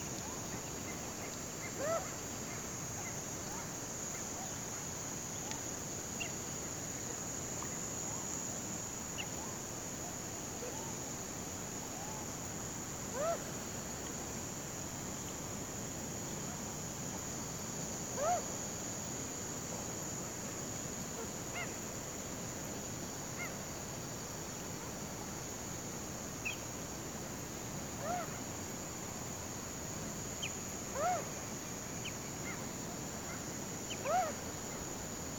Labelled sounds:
South American Painted-snipe (Nycticryphes semicollaris)